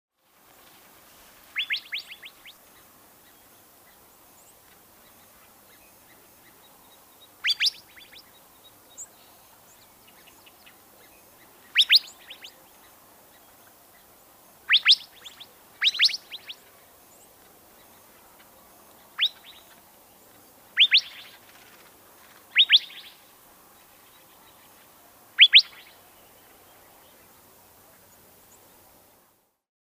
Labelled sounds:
Curve-billed Thrasher (Toxostoma curvirostre)
- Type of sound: call
- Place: Whitewater Draw WA, near McNeal, Cochise Co, Arizona, United States
- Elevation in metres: 1200
- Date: 2012-02-06 05:44
- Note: around dawn